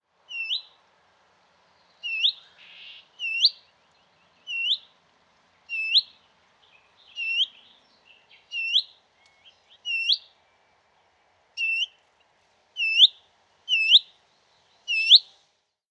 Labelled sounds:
Willow Warbler (Phylloscopus trochilus)
- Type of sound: call
- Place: Umeå stad, Västerbottens län, Sweden
- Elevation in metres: 10
- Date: 2021-06-26 13:00